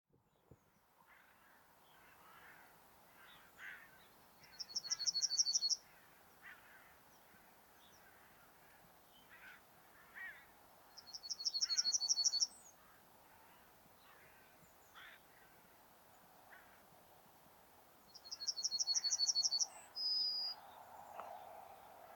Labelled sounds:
Yellowhammer (Emberiza citrinella)
- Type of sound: song
- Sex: male
- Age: adult
- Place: Lid, Voss, Vestland, Norway
- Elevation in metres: 150
- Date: 2021-04-15 10:00